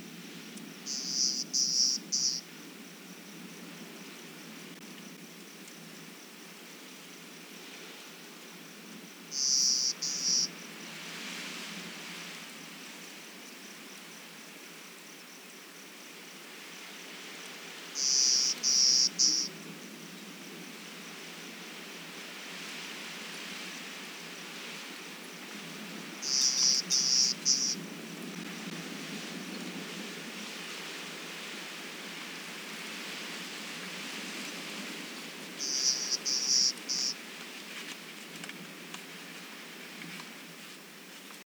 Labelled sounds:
Clay-colored Sparrow (Spizella pallida)
- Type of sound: song